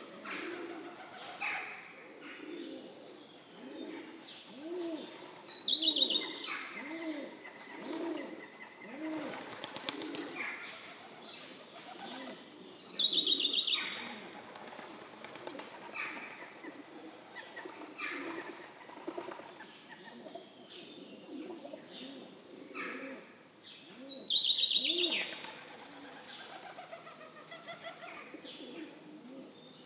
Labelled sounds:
Common Redstart (Phoenicurus phoenicurus)